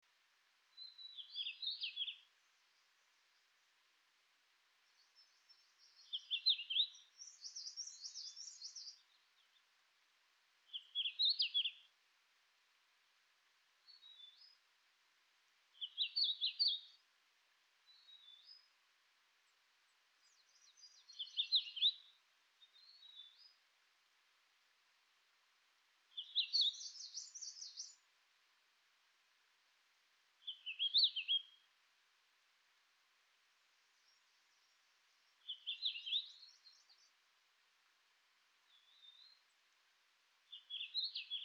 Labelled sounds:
Bianchi's Warbler (Phylloscopus valentini)
- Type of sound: song
- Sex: male
- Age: adult
- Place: 太子垭, Hubei Province Shen Nongjia NR, China
- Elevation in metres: 2600
- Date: 2023-05-13 10:38